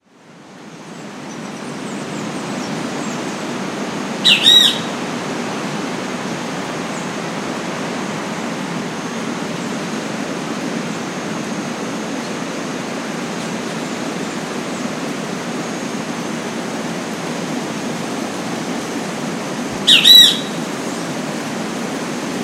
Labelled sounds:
Great Kiskadee (Pitangus sulphuratus)
- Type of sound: call
- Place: Comandatuba Island, Una, Bahia, Brazil
- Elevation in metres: 0
- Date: 2013-10-09 17:00
- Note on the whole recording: Bird call and the background sound of the sea